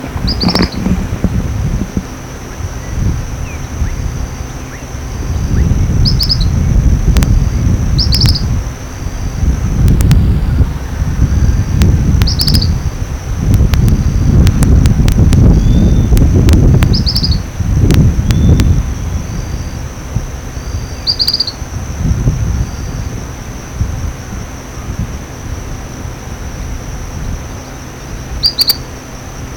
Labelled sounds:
Tropical Kingbird (Tyrannus melancholicus)
- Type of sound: Song?
- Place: Quintana Roo, Coba Ruins, Mexico
- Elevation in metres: 20
- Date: 1989-02-22
- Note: Wind noise